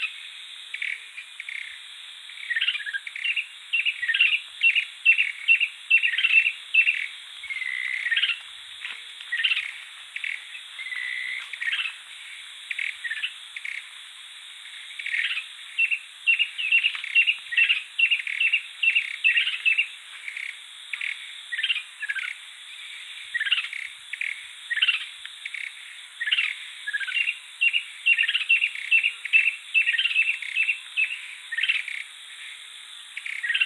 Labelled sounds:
Stripe-chested Antwren (Myrmotherula longicauda)
- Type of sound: song